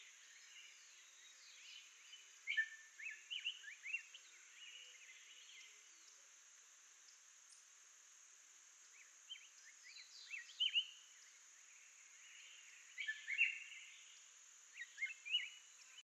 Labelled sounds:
Yellow Grosbeak (Pheucticus chrysopeplus)
- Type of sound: song